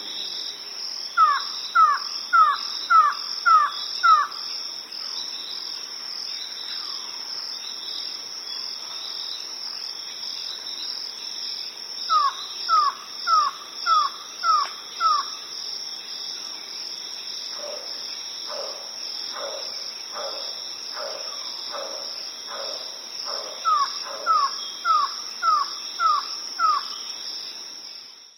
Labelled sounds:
White-shouldered Antshrike (Thamnophilus aethiops)
- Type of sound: song